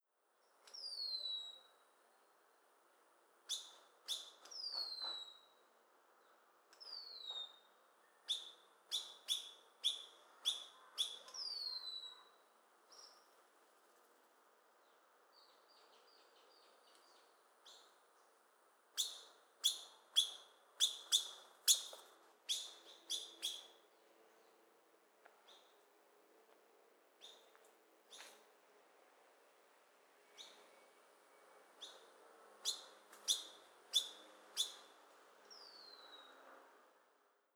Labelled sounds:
Melodious Blackbird (Dives dives)
- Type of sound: song
- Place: Santa Ana, Provincia de San José (United World College Costa Rica), Costa Rica
- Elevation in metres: 900
- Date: 2015-12-10 06:00
- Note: Edited with Audacity. Unedited .wav file available upon request